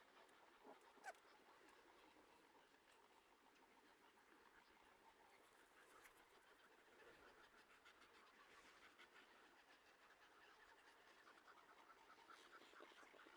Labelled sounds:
Antarctic Petrel (Thalassoica antarctica)